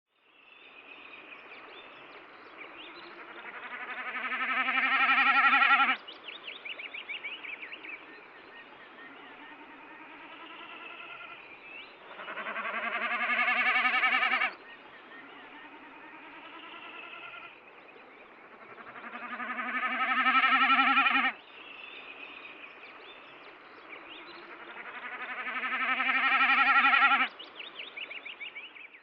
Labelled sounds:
Common Snipe (Gallinago gallinago)
- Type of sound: flight call
- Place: Kaakkurinaro, Sodankylä, Lapland, Finland
- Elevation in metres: 220
- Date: 2003-05-24 03:30